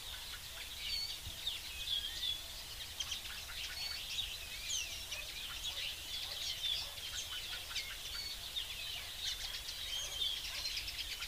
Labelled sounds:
Common Linnet (Linaria cannabina)